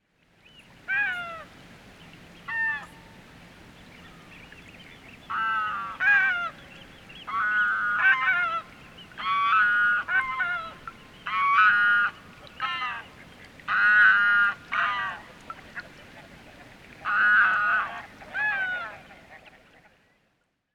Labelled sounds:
Greylag Goose (Anser anser)
- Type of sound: call
- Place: Maldon District (near Tolleshunt D'Arcy), Essex, England, United Kingdom
- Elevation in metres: 10
- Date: 2014-06-23 03:00